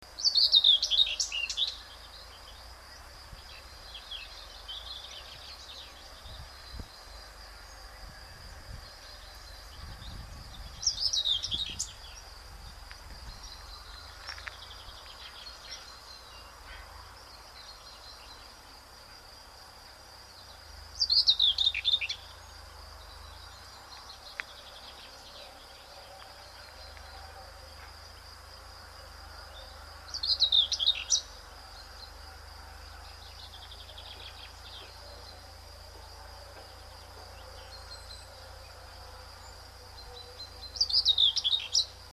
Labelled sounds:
Common Whitethroat (Curruca communis)
- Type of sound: song
- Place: Donões, Montalegre, Vila Real, Portugal
- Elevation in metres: 950
- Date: 2019-06-15 09:23